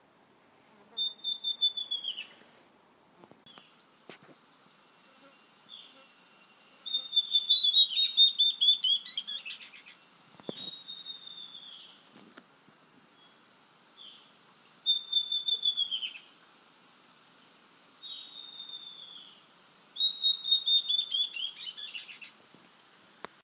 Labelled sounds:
Southern Chestnut-tailed Antbird (Sciaphylax hemimelaena)
- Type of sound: song